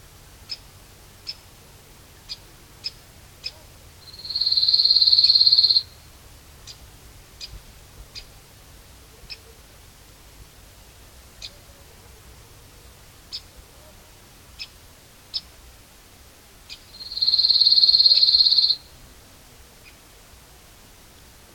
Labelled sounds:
Cirl Bunting (Emberiza cirlus)
- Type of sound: song